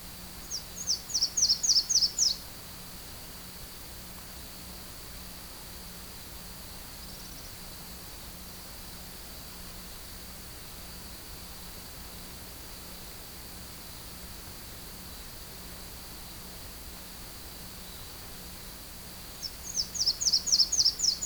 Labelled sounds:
Slate-throated Whitestart (Myioborus miniatus)
- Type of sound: song
- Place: Bremen-Cuchillas, Vereda Cruces, Filandia, Quindío, Colombia
- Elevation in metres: 1890
- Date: 2009-06-17 09:40
- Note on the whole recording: PJCC005A_2115